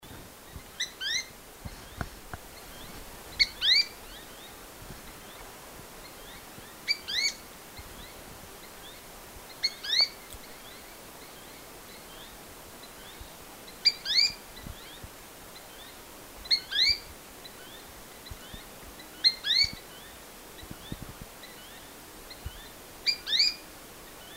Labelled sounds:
Rufous Spinetail (Synallaxis unirufa)
- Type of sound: song
- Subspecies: munoztebari
- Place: Cesar. Manaure, Serranía de Perijá, Páramo de Sabana Rubia, Colombia
- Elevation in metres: 3000
- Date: 2015-03-31 08:00